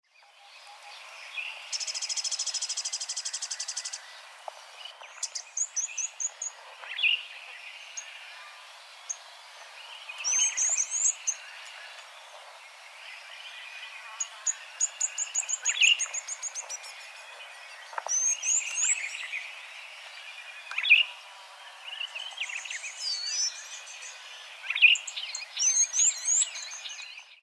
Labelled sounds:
Red-cheeked Cordon-bleu (Uraeginthus bengalus)
- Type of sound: alarm call, call
- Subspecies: brunneigularis
- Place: Del Monte Estate (south), Thika, Kenya
- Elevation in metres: 1400
- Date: 2016-11-05 13:20